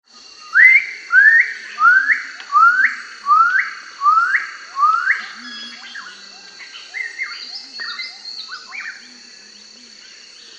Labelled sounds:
Pale-billed Sicklebill (Drepanornis bruijnii)
- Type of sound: song
- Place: Taja, Papua, Indonesia
- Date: 2009-08-04